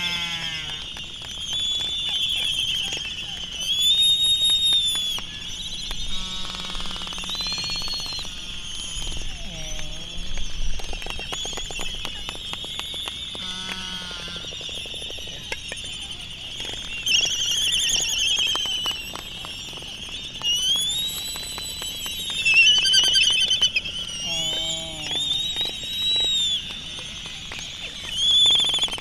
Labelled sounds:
Laysan Albatross (Phoebastria immutabilis)